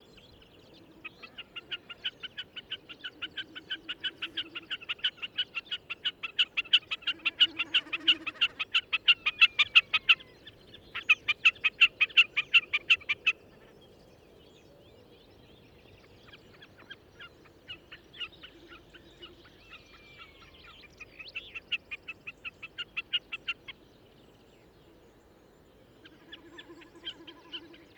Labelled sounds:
Common Snipe (Gallinago gallinago)
- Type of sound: drumming, flight call
- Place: Harwood Forest, Northumberland, England, United Kingdom
- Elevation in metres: 280
- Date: 2015-06-04 07:00
- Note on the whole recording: aerial chase calls: chipper & drumming of 4 birds (wind in trees)